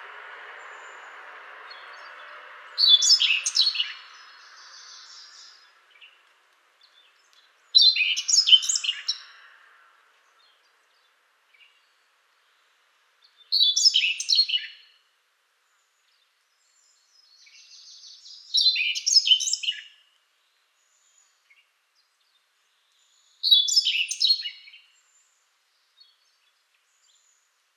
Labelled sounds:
Orange-billed Nightingale-Thrush (Catharus aurantiirostris)
- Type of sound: song